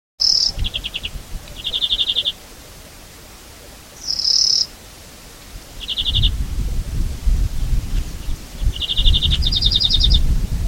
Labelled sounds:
European Greenfinch (Chloris chloris)
- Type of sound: song
- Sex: male
- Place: Belotrup, Strelcha, Pazardzhik Province, Bulgaria
- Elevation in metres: 650
- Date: 2015-07-16 18:47